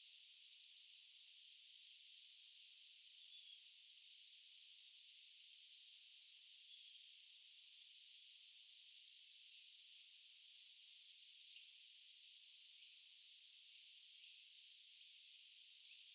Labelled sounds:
European Robin (Erithacus rubecula)
- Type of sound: call